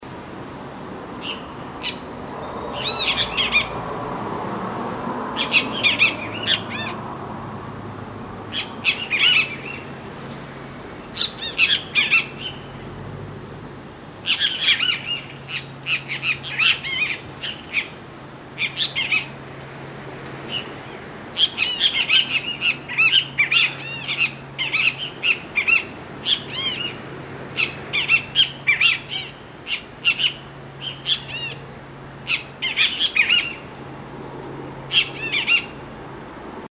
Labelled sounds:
Great Kiskadee (Pitangus sulphuratus)
- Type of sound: call
- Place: Puerto Vallarta, Jalisco, Mexico
- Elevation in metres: 0
- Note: sound of a group (traffic and ocean in background)